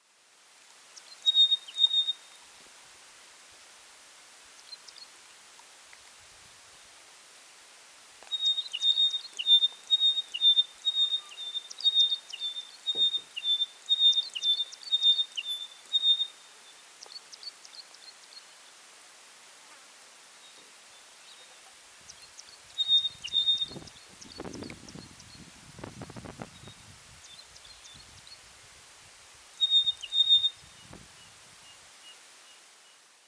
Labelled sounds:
Rosy-patched Bushshrike (Telophorus cruentus)
- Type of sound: song
- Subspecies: hilgerti
- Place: Xadhig-Xadhig to Qori Jabley, Woqooyi Galbeed, Somaliland, Somalia
- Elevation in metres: 1100
- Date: 2014-04-04 11:00
- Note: Wind noise partially filtered out